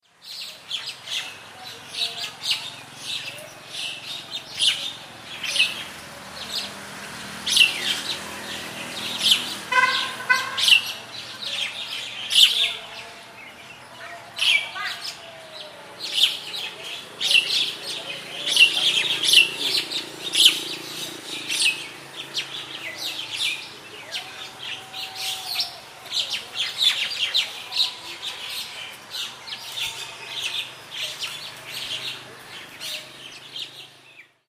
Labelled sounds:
Jungle Myna (Acridotheres fuscus)
- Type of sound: call
- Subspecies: fuscus
- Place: Thetkaw, Mawlamyine, Mon State, Myanmar
- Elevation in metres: 20
- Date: 2018-03-23 10:00